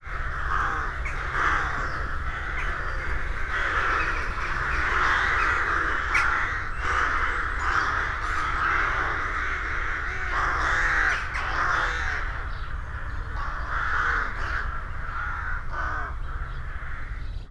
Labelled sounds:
Rook (Corvus frugilegus)
- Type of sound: call, flight call
- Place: Knockabbey, Louth, County Louth, Ireland
- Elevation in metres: 40
- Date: 2023-01-27 15:00
- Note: Large number of Rooks calling